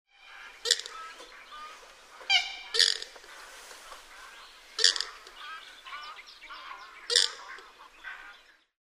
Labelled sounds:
Australasian Swamphen (Porphyrio melanotus)
- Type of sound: call
- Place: Murray Valley National Park--Gulpa Creek Reed Beds, New South Wales, Australia
- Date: 2023-10-15 16:00